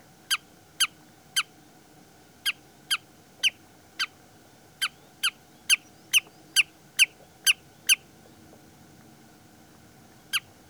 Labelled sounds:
Common Greenshank (Tringa nebularia)